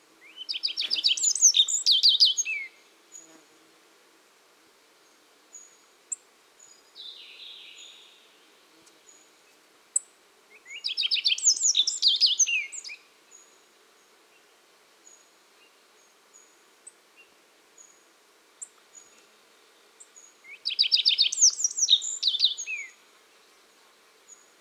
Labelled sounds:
Yellow-browed Bunting (Emberiza chrysophrys)